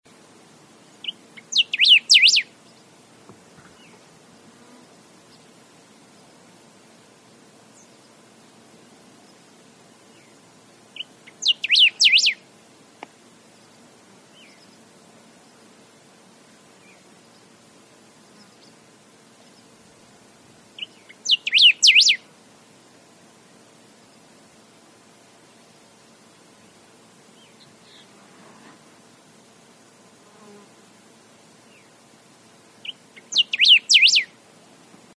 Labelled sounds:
Golden-billed Saltator (Saltator aurantiirostris)
- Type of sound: song
- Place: Catamarca: La Silleta, Argentina
- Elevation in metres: 2340
- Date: 2022-11-25 07:56